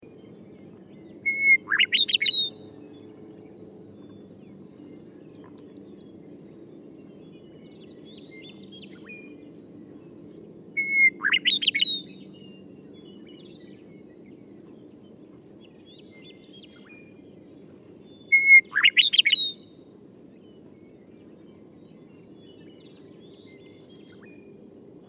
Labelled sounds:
Western Meadowlark (Sturnella neglecta)
- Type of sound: song
- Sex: male
- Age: adult
- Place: Meiss Rd-middle, Sacramento County, California, United States
- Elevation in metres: 70
- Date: 2020-03-31 09:40
- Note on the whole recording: This individual singing but without a duetting female, unpaired?